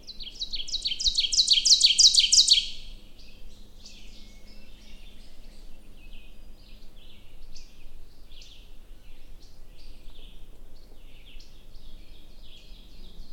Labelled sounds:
Ovenbird (Seiurus aurocapilla)
- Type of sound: song